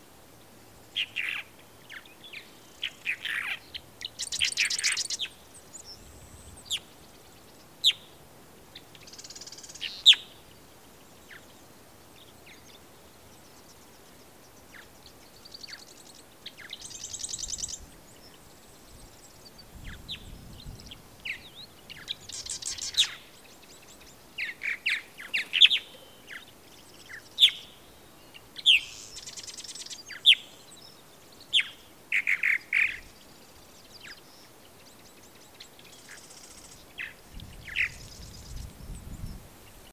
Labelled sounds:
Purple Martin (Progne subis)